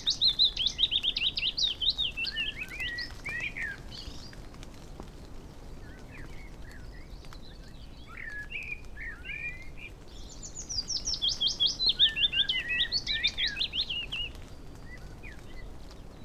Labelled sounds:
Willow Warbler (Phylloscopus trochilus)
- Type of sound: song